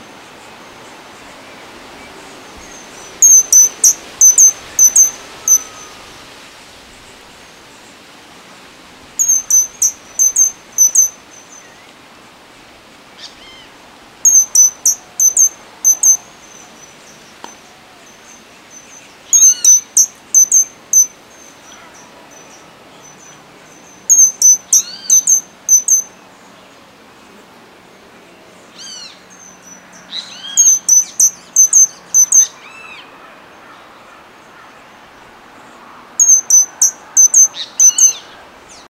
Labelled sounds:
Rufous-tailed Hummingbird (Amazilia tzacatl)
- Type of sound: song